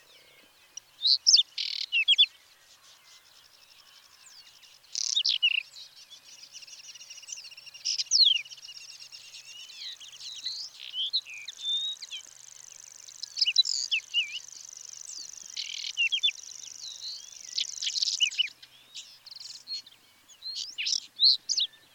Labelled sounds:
Whinchat (Saxicola rubetra)
- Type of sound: song